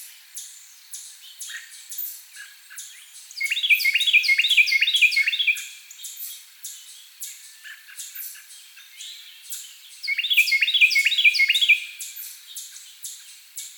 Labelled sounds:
Carolina Wren (Thryothorus ludovicianus)
- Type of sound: song